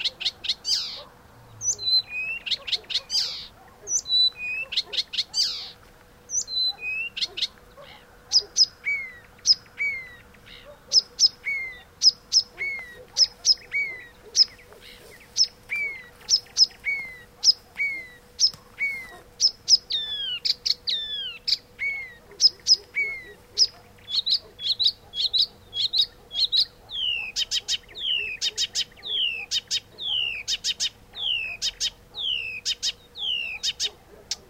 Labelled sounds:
Blyth's Reed Warbler (Acrocephalus dumetorum)
- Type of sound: song